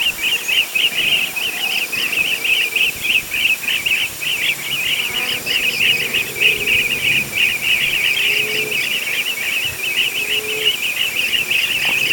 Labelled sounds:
Blue-throated Bee-eater (Merops viridis)
- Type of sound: call